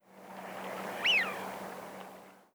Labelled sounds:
Eurasian Wigeon (Mareca penelope)
- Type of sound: call
- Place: Tierra de La Bañeza (near Santa Cristina del Páramo), León, Castilla y León, Spain
- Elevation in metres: 800
- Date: 2023-12-05 11:30